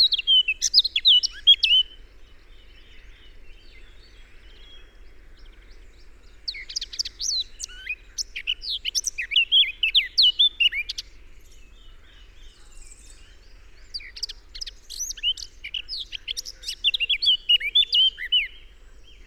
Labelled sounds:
Eurasian Blackcap (Sylvia atricapilla)
- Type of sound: song